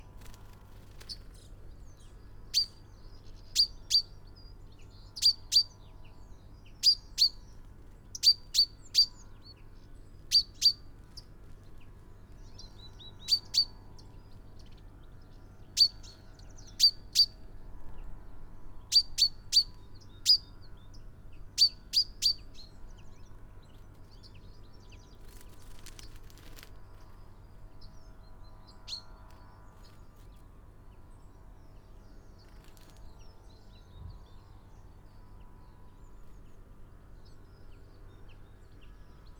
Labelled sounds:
Common Chaffinch (Fringilla coelebs)
- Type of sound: call
- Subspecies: coelebs
- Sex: female
- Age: adult
- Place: Ryedale District (near Helperthorpe), North Yorkshire, England, United Kingdom
- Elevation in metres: 80
- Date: 2020-02-26 07:55